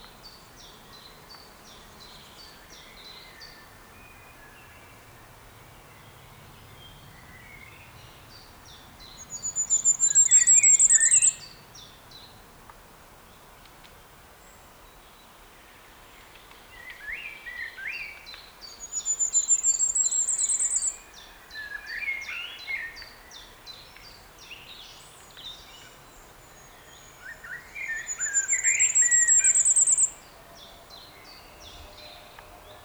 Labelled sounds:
Common Firecrest (Regulus ignicapilla)
- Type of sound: song